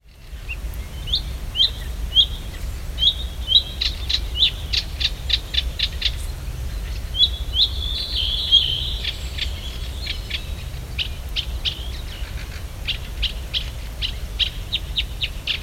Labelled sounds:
Eurasian Reed Warbler (Acrocephalus scirpaceus)
- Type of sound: song
- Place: Bergafjärden, Sundsvall, Västernorrlands län, Sweden
- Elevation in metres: 0
- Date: 2020-06-03 01:30